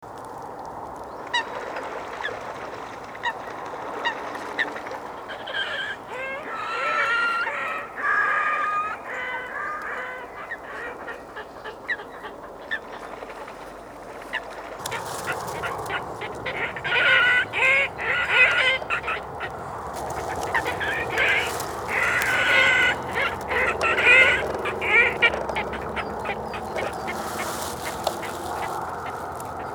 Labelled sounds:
Red-necked Grebe (Podiceps grisegena)
- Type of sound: courtship
- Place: Przylep, policki, Województwo zachodniopomorskie, Poland
- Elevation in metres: 20
- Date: 2018-04-06 11:30